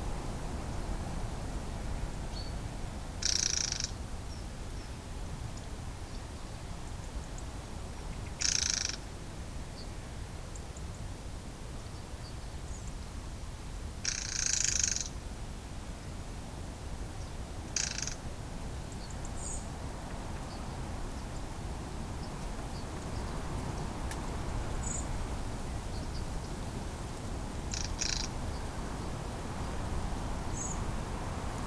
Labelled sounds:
Mistle Thrush (Turdus viscivorus)
- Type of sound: call